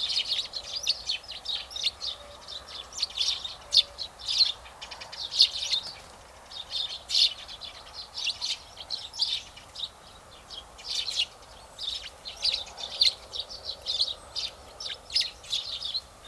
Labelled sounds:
Eurasian Tree Sparrow (Passer montanus)
- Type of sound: call